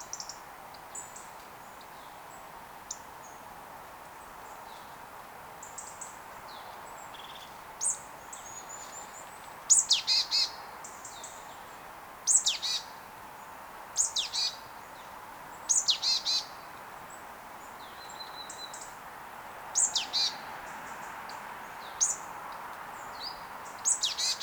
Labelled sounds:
Marsh Tit (Poecile palustris)
- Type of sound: call